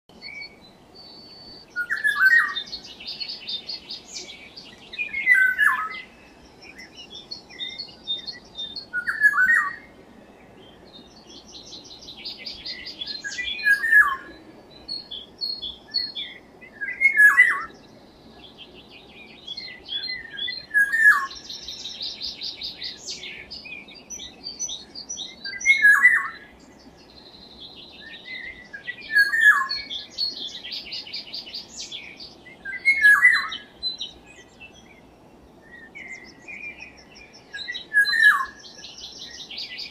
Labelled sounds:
Eurasian Golden Oriole (Oriolus oriolus)
- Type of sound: song
- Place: Dahme-Spreewald (near Heidesee), Brandenburg, Germany
- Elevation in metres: 40
- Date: 2015-06-08 04:45